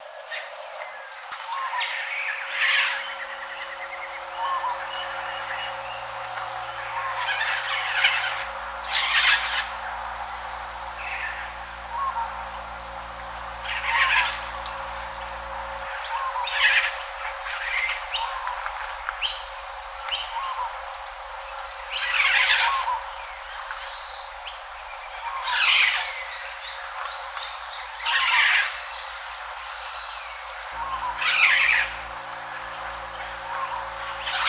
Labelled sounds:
Black-faced Cuckooshrike (Coracina novaehollandiae)
- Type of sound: song
- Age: adult
- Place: Cadell, Mid Murray Council, South Australia, Australia
- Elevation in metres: 10
- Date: 2023-02-19 14:30
- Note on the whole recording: Post edited - high pass filter applied 300hrtz -12db. Normalization -3db. Three adult birds calling and foraging in the tree tops of large River Red Gums